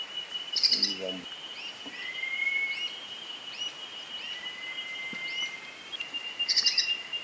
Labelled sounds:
Swallow-winged Puffbird (Chelidoptera tenebrosa)
- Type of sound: song
- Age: adult
- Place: Sinop, Cascalheiras - Mato Grosso, Brazil
- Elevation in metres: 340
- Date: 2022-09-19 10:35
- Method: in the hand